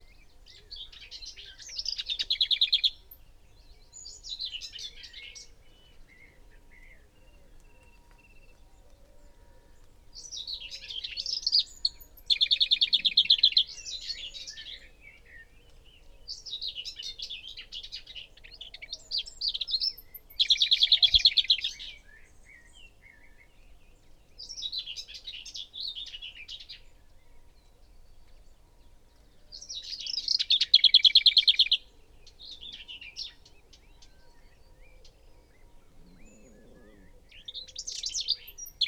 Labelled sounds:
Lesser Whitethroat (Curruca curruca)
- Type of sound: song
- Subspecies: curruca
- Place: Ryedale District (near Helperthorpe), North Yorkshire, England, United Kingdom
- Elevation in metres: 80
- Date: 2023-05-14 05:54